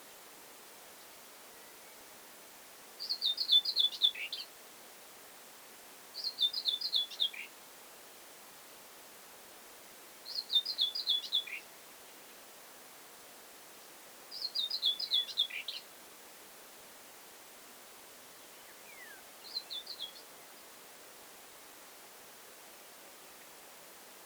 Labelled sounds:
Common Whitethroat (Curruca communis)
- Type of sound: song